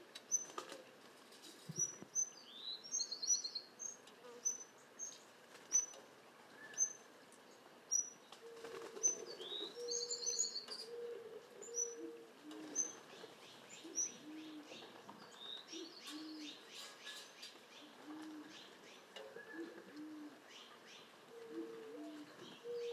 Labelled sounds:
Band-tailed Pigeon (Patagioenas fasciata)